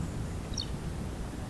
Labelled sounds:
Eurasian Skylark (Alauda arvensis)
- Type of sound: flight call
- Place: Tessenderlo, Limburg, Vlaanderen, Belgium
- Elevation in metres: 30
- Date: 2017-10-13